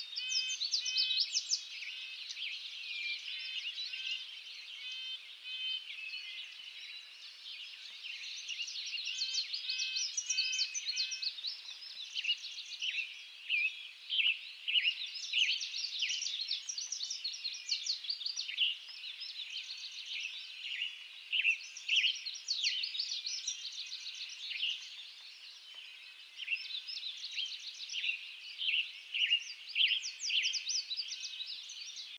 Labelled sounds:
Red-faced Warbler (Cardellina rubrifrons)